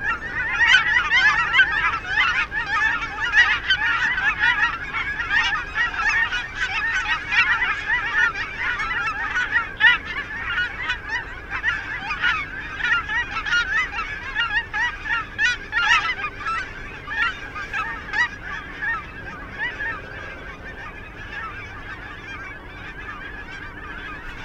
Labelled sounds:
Cackling Goose (Branta hutchinsii)
- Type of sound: call